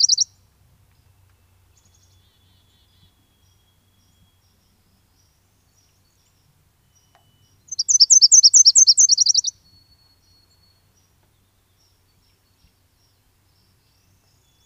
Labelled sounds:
Nashville Warbler (Leiothlypis ruficapilla)
- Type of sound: song